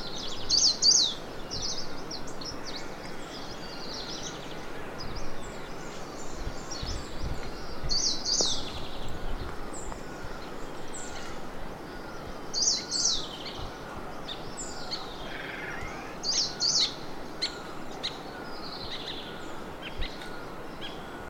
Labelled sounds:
Hume's Leaf Warbler (Phylloscopus humei)